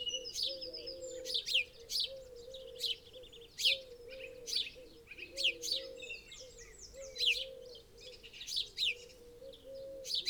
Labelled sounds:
House Sparrow (Passer domesticus)
- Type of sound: call